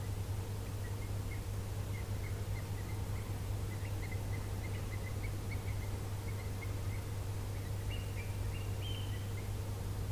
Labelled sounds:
Eurasian Oystercatcher (Haematopus ostralegus)
- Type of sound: nocturnal flight call
- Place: Roosendaal, Roosendaal, Noord-Brabant, Netherlands
- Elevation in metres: 10
- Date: 2020-05-09 03:20